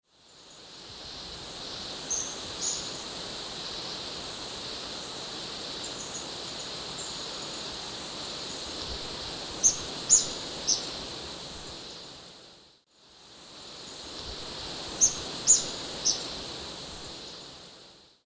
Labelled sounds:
Orange-crested Flycatcher (Myiophobus phoenicomitra)
- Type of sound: call, song
- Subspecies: phoenicomitra
- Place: Zamora-Chinchipe: Río Bombuscaro, Ecuador
- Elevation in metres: 1000
- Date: 1995-11-25
- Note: Moore et al. 2013: Bird Sounds of Ecuador DVD Small group. Interval halved and last phrase looped once